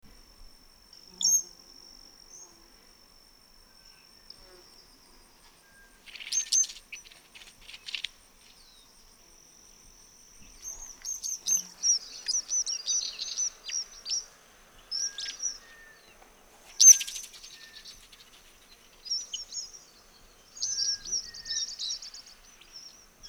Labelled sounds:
Turquoise Parrot (Neophema pulchella)
- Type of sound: call
- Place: Binya State Forest--Wattle Dam, New South Wales, Australia
- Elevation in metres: 180
- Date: 2016-01-11 20:00
- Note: calls from a flock of birds flying from a tall tree towards a small, drying pond in the middle of dry, open woodland